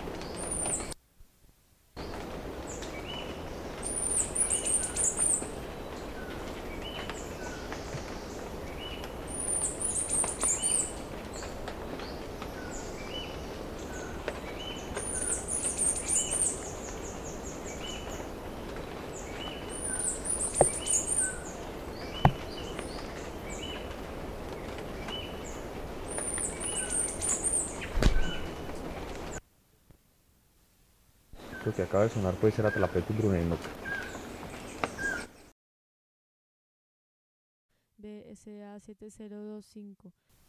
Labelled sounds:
Chestnut-capped Brushfinch (Arremon brunneinucha)